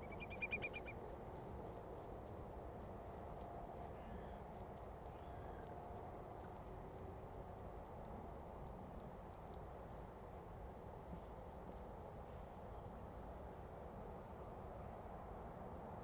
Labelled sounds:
Eurasian Whimbrel (Numenius phaeopus)
- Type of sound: flight call